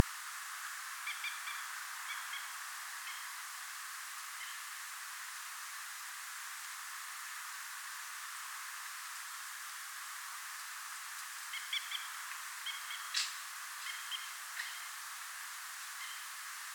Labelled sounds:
Common Moorhen (Gallinula chloropus)
- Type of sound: flight call
- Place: Maarn, Utrechtse Heuvelrug, Utrecht, Netherlands
- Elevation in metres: 10
- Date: 2018-09-10 05:00